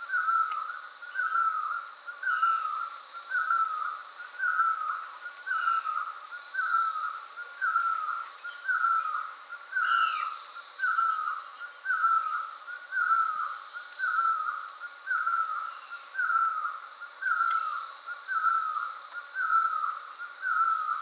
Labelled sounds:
Great Barbet (Psilopogon virens)